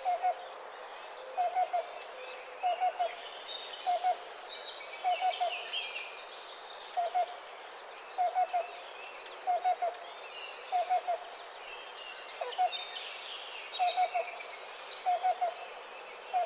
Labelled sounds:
Black-billed Cuckoo (Coccyzus erythropthalmus)
- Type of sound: song